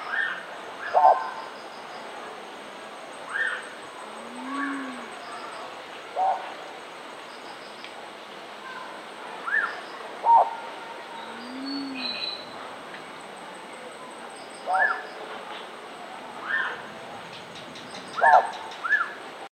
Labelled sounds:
Mantanani Scops Owl (Otus mantananensis)
- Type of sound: song